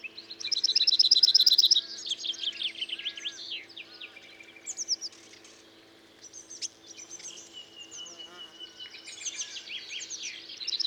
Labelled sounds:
Cirl Bunting (Emberiza cirlus)
- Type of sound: song
- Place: Lesvos, Northern Aegean, Egeo, Greece
- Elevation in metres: 10
- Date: 2016-06-02 08:00